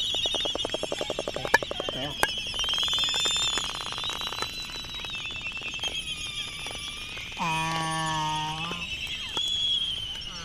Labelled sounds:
Laysan Albatross (Phoebastria immutabilis)